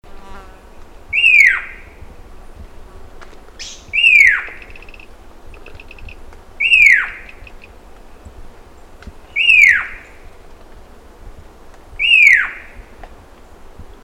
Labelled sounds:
Ocellated Tapaculo (Acropternis orthonyx)
- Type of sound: song
- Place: Bellavista-Mindo road, Pichincha, Ecuador
- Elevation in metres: 1900
- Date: 2014-07-04 08:30